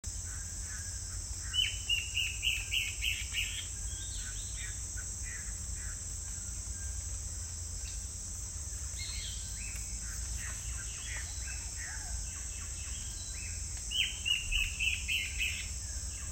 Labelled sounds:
Yellow-breasted Warbling Antbird (Hypocnemis subflava)
- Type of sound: song
- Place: Centro de Investigación y Conservación de Río Los Amigos (CICRA), Peru
- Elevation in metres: 260
- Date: 2018-05-19 08:00